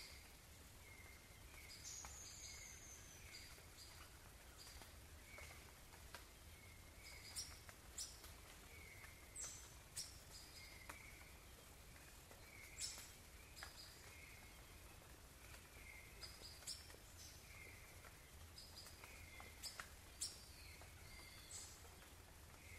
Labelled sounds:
Boa Nova Tapaculo (Scytalopus gonzagai)
- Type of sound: call